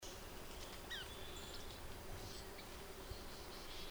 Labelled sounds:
Rufous-crowned Sparrow (Aimophila ruficeps)
- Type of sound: call
- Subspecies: ruficeps
- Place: Pinnacles National Park, San Benito, California, United States
- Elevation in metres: 400
- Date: 2010-08-08 08:57
- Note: single soft call, in quality like part of the deer-deer-deer series?